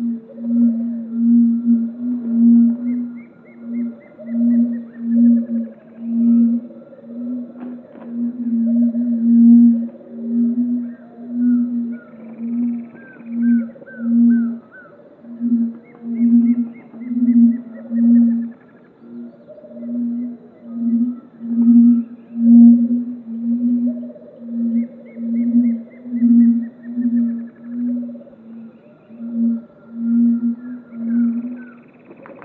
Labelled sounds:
Red-ruffed Fruitcrow (Pyroderus scutatus)
- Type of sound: song